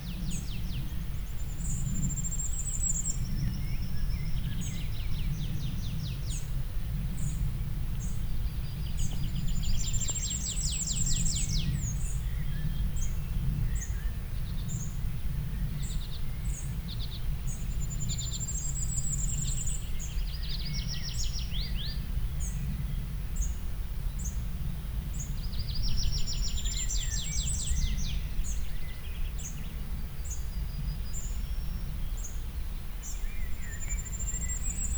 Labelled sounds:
Common Firecrest (Regulus ignicapilla)
- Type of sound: song
- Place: Trento, Provincia di Trento, Trentino-Alto Adige, Italy
- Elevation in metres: 1600
- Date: 2018-06-03 07:45